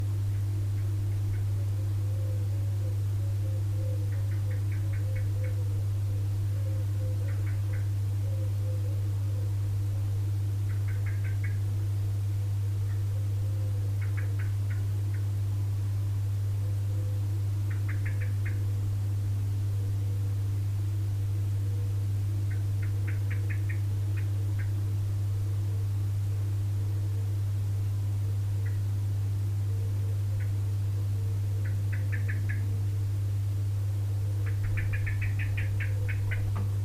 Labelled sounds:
Common Blackbird (Turdus merula)
- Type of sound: alarm call
- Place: Roosendaal, Roosendaal, Noord-Brabant, Netherlands
- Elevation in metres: 10
- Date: 2020-08-16 06:36